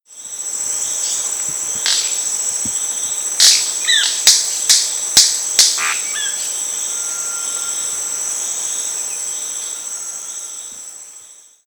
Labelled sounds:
White-bearded Manakin (Manacus manacus)
- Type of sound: call
- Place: Roura, Montagne des Chevaux, French Guiana
- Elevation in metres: 110
- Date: 2020-03-19 16:30